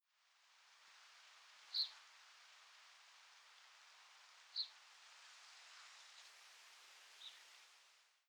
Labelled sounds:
Richard's Pipit (Anthus richardi)
- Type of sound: flight call
- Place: Arnhem, Arnhem, Gelderland, Netherlands
- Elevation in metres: 50
- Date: 2016-10-01 10:25